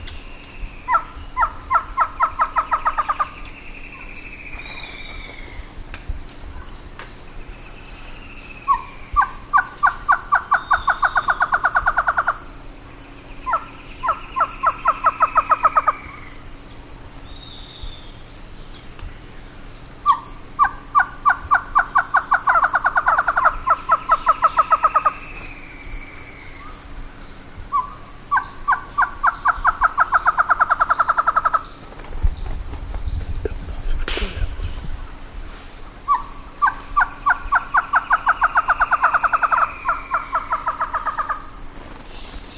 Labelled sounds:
Castelnau's Antshrike (Thamnophilus cryptoleucus)
- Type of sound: song